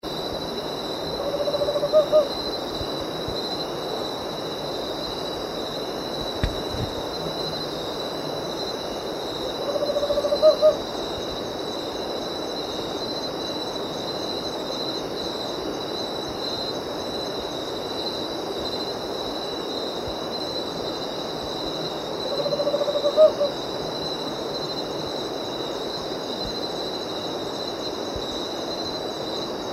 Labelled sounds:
Tropical Screech Owl (Megascops choliba)
- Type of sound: call
- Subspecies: cruciger
- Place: Macas, Ecuador
- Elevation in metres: 980
- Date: 2009-04-13 19:45